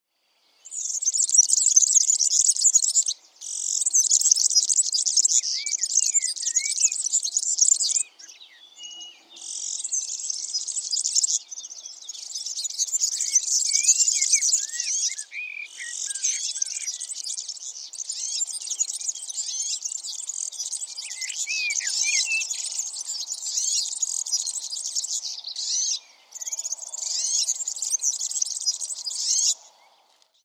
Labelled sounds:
European Serin (Serinus serinus)
- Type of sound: song
- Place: Castelo de Monterrei, Verín, Galicia, Spain
- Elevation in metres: 500
- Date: 2022-05-13 21:30
- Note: On a wire